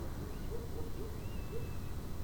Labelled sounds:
Tawny Owl (Strix aluco)
- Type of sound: dog, nocturnal flight call
- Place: Arrondissement de Bourges (near Boulleret), Cher, Centre-Val de Loire, France
- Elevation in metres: 170
- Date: 2021-10-16 23:29
- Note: Hello, 2 small calls and a long one after. Stix aluco or Pluvialis sp...or something else ? Thanks for help, Hervé